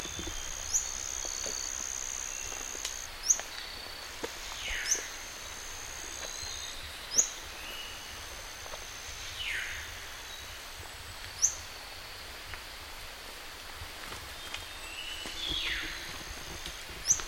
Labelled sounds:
Maroon-backed Whistler (Coracornis raveni)
- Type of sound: call
- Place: Lore Lindu National Park, Sulawesi, Indonesia
- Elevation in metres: 1900
- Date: 2013-09-28 11:00
- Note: After playback of XC152125